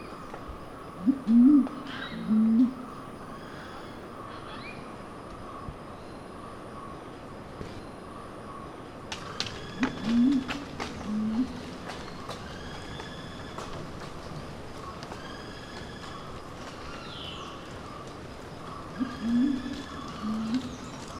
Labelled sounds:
Malabar Imperial Pigeon (Ducula cuprea)
- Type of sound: song